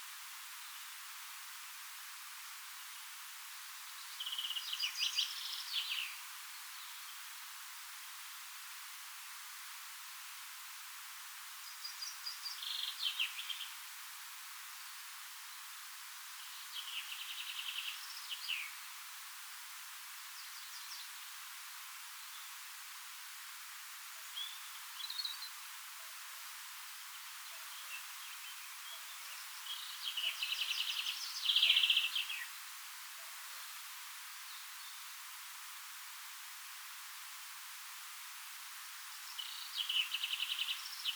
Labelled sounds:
Common Chaffinch (Fringilla coelebs)
- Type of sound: song